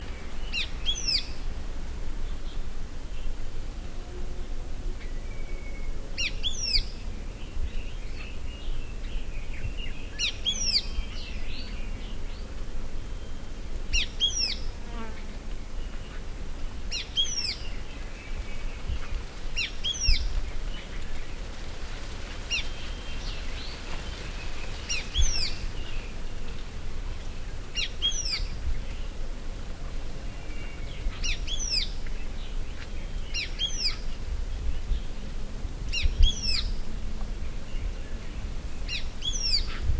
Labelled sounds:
Black Bulbul (Hypsipetes leucocephalus)
- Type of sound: call
- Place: Hunan province, Bai Yun Zhen, China
- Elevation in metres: 150
- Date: 2010-06-22